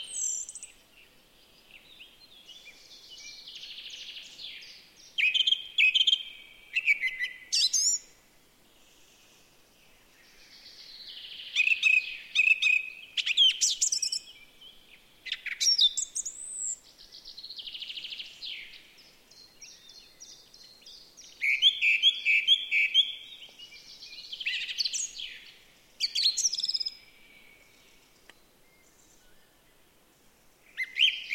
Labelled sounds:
Song Thrush (Turdus philomelos)
- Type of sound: song